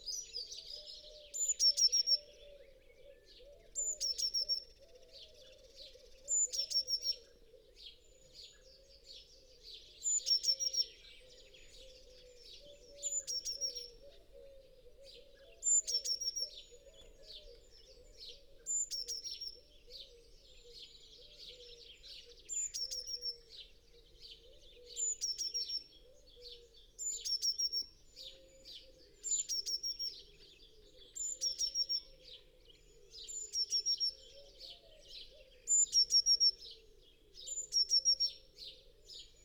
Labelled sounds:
Eurasian Blue Tit (Cyanistes caeruleus)
- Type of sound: call